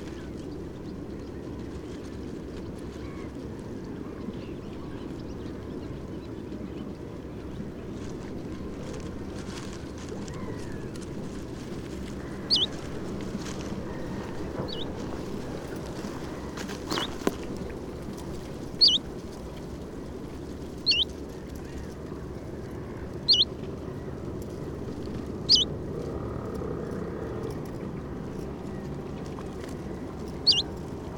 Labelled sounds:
Common Chiffchaff (Phylloscopus collybita)
- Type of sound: call